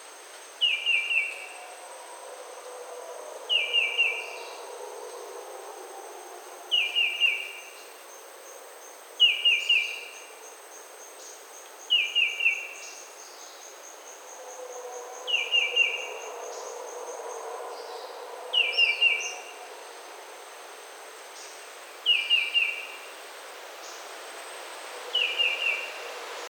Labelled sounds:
Green Shrike-Vireo (Vireolanius pulchellus)
- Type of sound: song